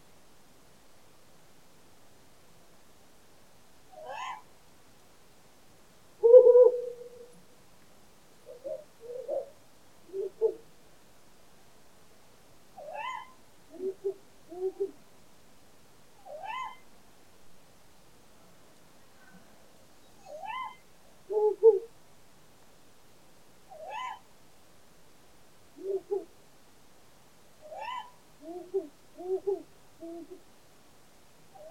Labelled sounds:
Himalayan Owl (Strix nivicolum)